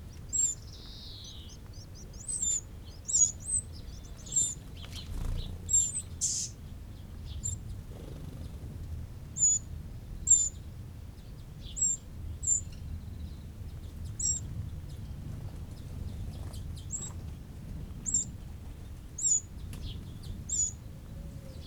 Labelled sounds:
Eurasian Wren (Troglodytes troglodytes)
- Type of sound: call